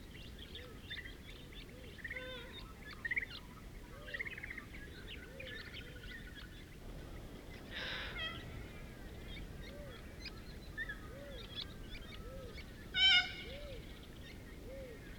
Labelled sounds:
Little Corella (Cacatua sanguinea)
- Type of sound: call